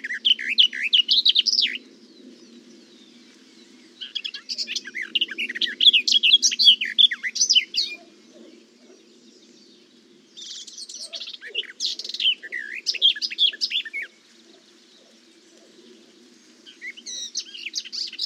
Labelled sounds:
Garden Warbler (Sylvia borin)
- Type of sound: song